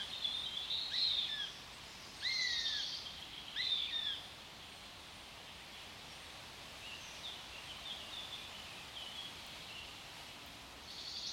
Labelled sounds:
Northern Goshawk (Accipiter gentilis)
- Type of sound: begging call